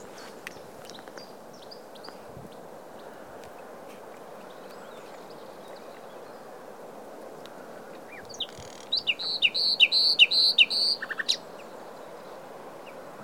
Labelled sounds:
Common Nightingale (Luscinia megarhynchos)
- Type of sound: song